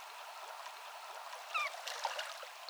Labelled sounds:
Horned Grebe (Podiceps auritus)
- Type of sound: call
- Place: Argol, Finistere, Brittany, France
- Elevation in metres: 0
- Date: 2024-01-07 10:30
- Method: in the hand